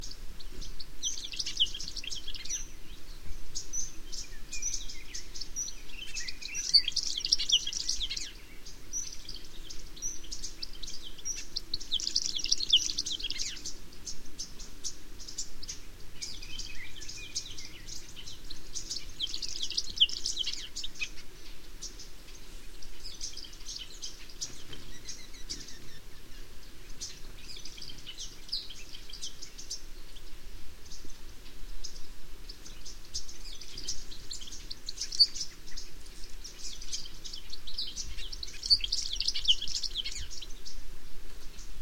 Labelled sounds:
Elegant Euphonia (Chlorophonia elegantissima)
- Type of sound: song
- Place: Cuajimoloyas, Oaxaca, Mexico
- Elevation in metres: 3100
- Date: 2014-02-04 08:30